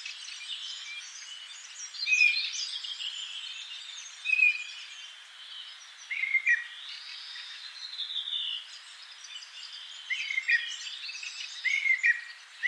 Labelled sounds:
Song Thrush (Turdus philomelos)
- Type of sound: song